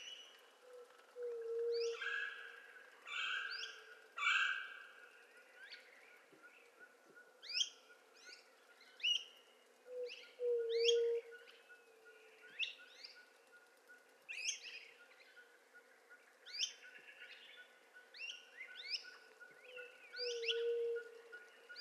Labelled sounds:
White-tipped Dove (Leptotila verreauxi)
- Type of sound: song